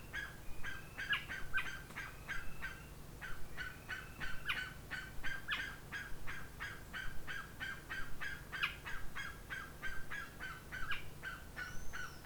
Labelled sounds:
Andean Guan (Penelope montagnii)